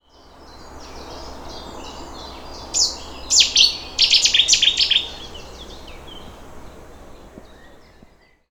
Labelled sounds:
Cetti's Warbler (Cettia cetti)
- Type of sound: song
- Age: adult
- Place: Urbain Natural Park (near Poitiers), Vienne, Nouvelle-Aquitaine, France
- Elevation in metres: 70
- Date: 2023-06-12 12:00